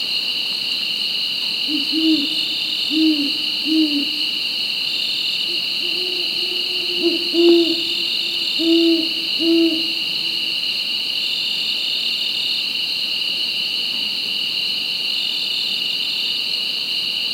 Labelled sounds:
Great Horned Owl (Bubo virginianus)
- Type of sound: song
- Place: San Dimas Canyon, San Gabriel Mountains, Los Angeles County, California, United States
- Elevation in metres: 440
- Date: 2020-10-11 19:25
- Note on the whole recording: Multiple great horned owls recorded about 60 minutes after sunset, in a deep narrow part of the canyon. Equipment: Sony PCM-M10 and a Sennheiser ME67. Edits: trimmed and normalized to -3 dB